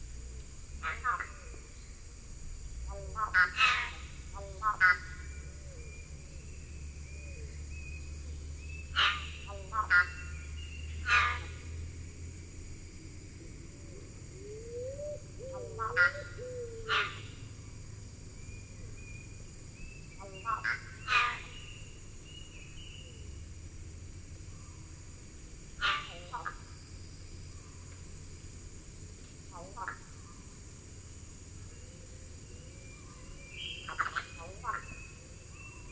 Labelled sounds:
Yellow-faced Myna (Mino dumontii)
- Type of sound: call
- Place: Sorong Timur, Kota Sorong, Papua Barat, Indonesia
- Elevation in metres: 140
- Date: 2017-09-09 14:00